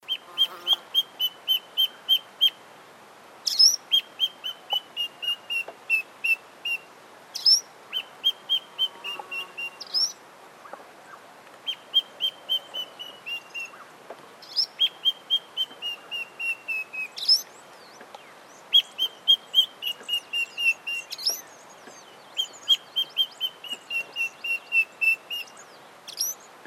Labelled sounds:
White-browed Scrub Robin (Cercotrichas leucophrys)
- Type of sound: song
- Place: Port Alfred, Western District, Eastern Cape, South Africa
- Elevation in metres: 90
- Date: 2019-04-13 07:00
- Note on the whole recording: Bird seen calling an unusual call with very long phrases that seem to all end up a note going up in pitch. Calling from the top of a tree on a hillside on a calm morning in autumn